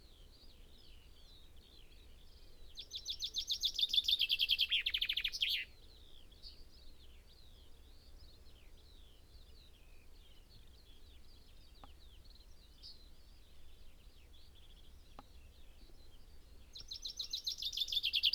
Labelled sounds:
Common Chaffinch (Fringilla coelebs)
- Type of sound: song
- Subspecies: coelebs
- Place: Ryedale District, (near West Heslerton), North Yorkshire, England, United Kingdom
- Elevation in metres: 160
- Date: 2021-06-10 07:45